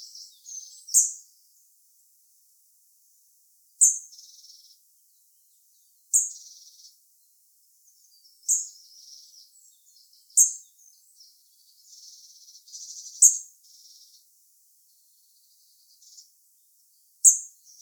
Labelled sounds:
Hawfinch (Coccothraustes coccothraustes)
- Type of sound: call